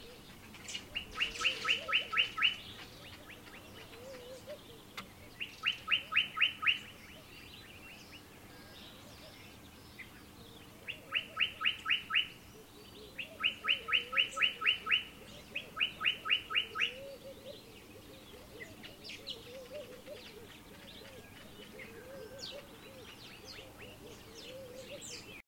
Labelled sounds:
Olive Bushshrike (Chlorophoneus olivaceus)
- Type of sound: call
- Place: Grahamstown (near Alicedale), Western District, Eastern Cape, South Africa
- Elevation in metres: 340
- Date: 2015-03-15 10:00
- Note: Bird seen calling from a suburban tree